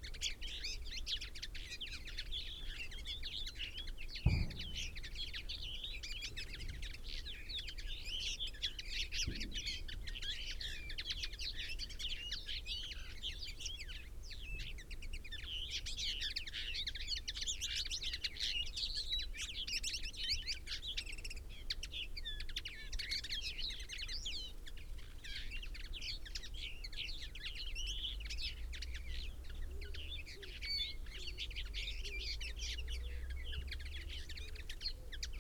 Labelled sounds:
Common Linnet (Linaria cannabina)